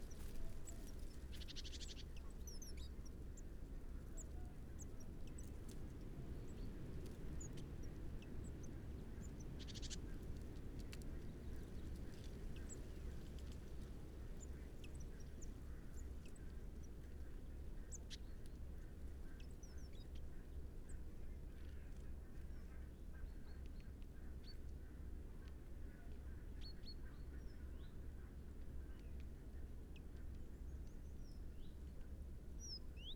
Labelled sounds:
Great Tit (Parus major)
- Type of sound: call
- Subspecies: newtoni
- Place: Caerlaverock WWT, Dumfriesshire, Scotland, United Kingdom
- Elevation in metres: 10
- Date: 2022-01-31 08:37